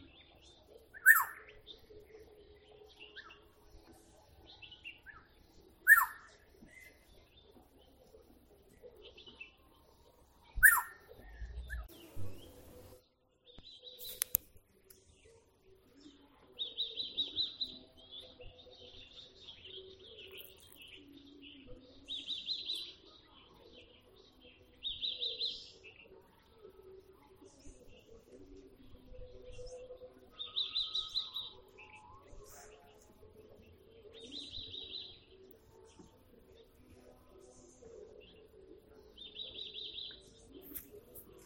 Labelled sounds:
Rusty-cheeked Scimitar Babbler (Erythrogenys erythrogenys)